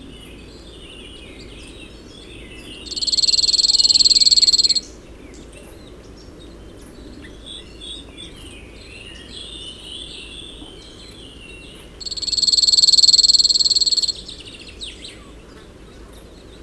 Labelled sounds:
Cirl Bunting (Emberiza cirlus)
- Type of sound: song